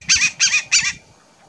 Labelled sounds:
White-tailed Hawk (Geranoaetus albicaudatus)
- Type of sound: song
- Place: Hunucmá, Yucatán, Mexico
- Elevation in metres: 10
- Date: 2018-06-20 18:00